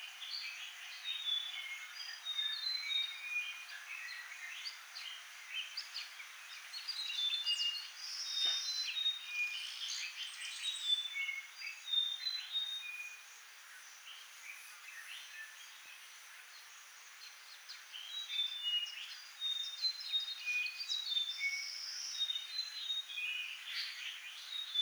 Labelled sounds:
Brown-throated Wattle-eye (Platysteira cyanea)
- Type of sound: song